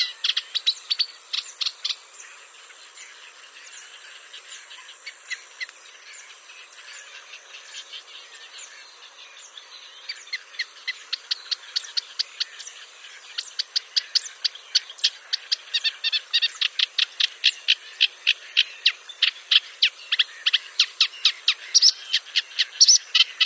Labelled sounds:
African Reed Warbler (Acrocephalus baeticatus)
- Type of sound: song